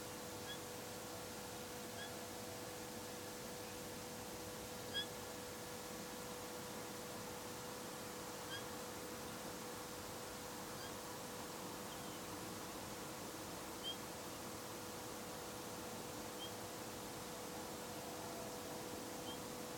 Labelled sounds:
Trumpeter Finch (Bucanetes githagineus)
- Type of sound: flight call, nocturnal flight call
- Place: Province de Boulemane, Fès-Meknès, Morocco
- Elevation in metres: 950
- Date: 2020-05-19 04:00